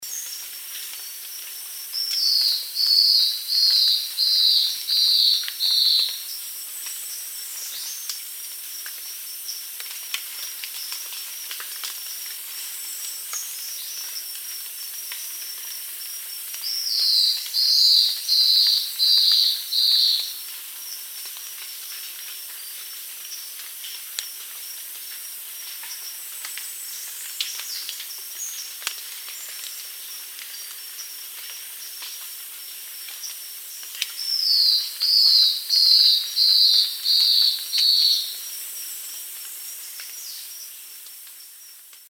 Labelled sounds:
Scaled Antbird (Drymophila squamata)
- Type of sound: song
- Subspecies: squamata
- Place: Jaqueira Private Reserve, State of Pernambuco, Brazil
- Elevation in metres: 700
- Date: 2004-03-22 07:30